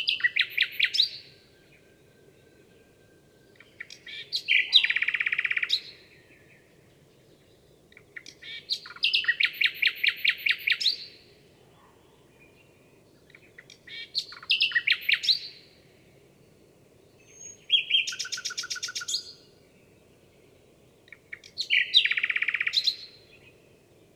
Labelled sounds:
Common Nightingale (Luscinia megarhynchos)
- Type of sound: song